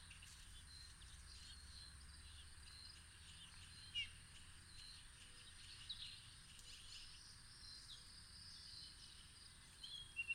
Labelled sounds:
Orchard Oriole (Icterus spurius)
- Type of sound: song